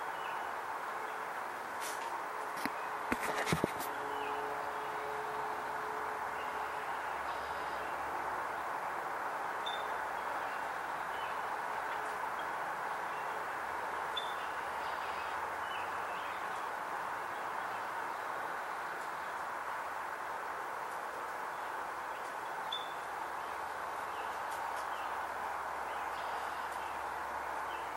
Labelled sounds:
Red-winged Blackbird (Agelaius phoeniceus)